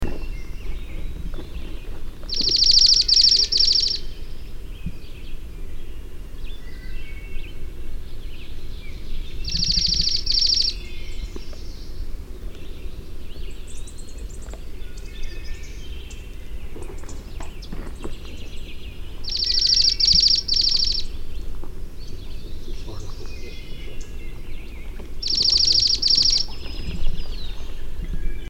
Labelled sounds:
Dark-eyed Junco (Junco hyemalis)
- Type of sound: song
- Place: New York: Arnot Forest--Irish Hill, 2.6 km E Cayuta, United States
- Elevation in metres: 600
- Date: 2018-06-12 07:30